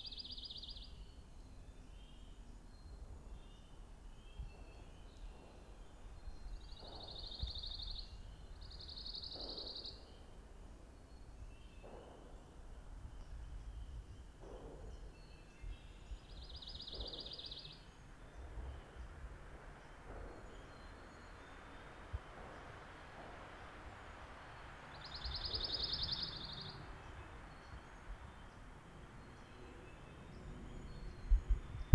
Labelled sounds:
Pine Warbler (Setophaga pinus)
- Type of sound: song